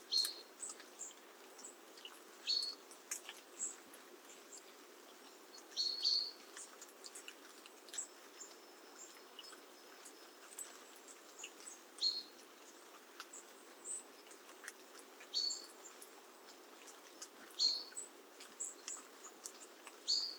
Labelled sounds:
Eurasian Nuthatch (Sitta europaea)
- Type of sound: call